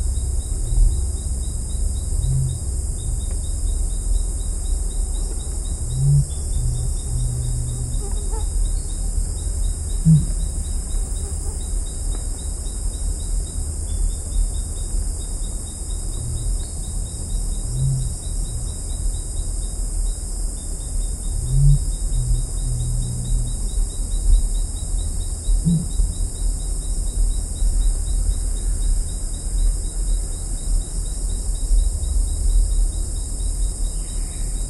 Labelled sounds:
Razor-billed Curassow (Mitu tuberosum)
- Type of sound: song